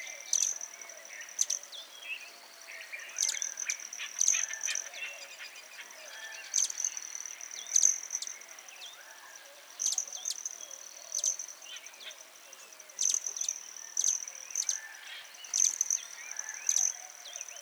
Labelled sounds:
Broad-tailed Hummingbird (Selasphorus platycercus)
- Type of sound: call